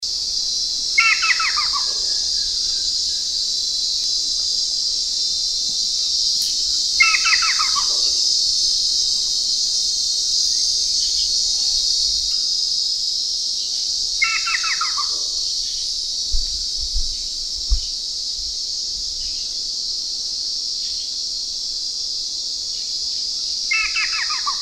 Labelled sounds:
Giant Coua (Coua gigas)
- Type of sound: song
- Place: Berenty Reserve, Toliara Prov., Madagascar
- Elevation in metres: 160
- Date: 2013-12-11 09:00